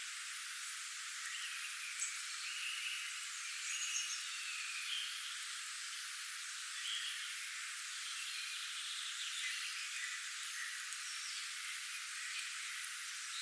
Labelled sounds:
Black Woodpecker (Dryocopus martius)
- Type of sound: song